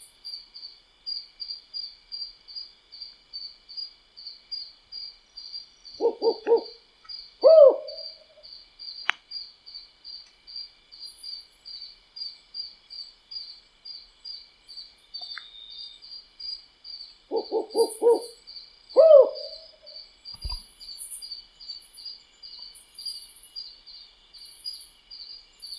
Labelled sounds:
Rufous-banded Owl (Strix albitarsis)
- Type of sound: song